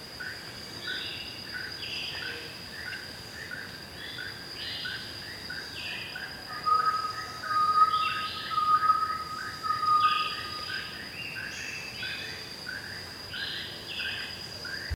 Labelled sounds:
Grey Tinamou (Tinamus tao)
- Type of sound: song